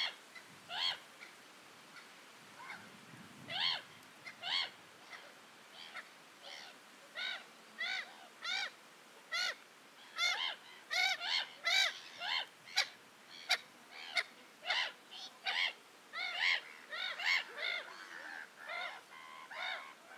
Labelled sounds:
Black-headed Gull (Chroicocephalus ridibundus)